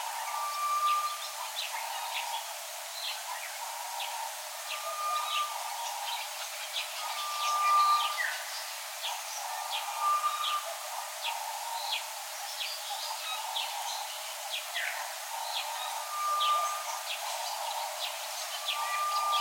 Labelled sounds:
Grey-headed Bushshrike (Malaconotus blanchoti)
- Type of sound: call